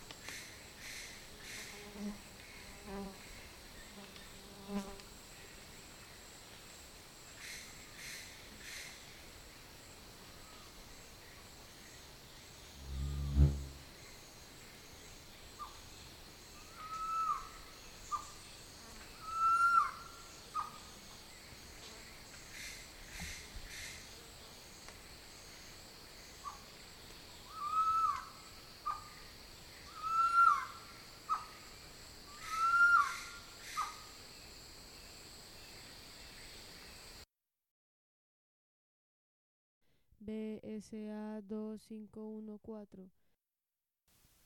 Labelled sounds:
Pavonine Quetzal (Pharomachrus pavoninus)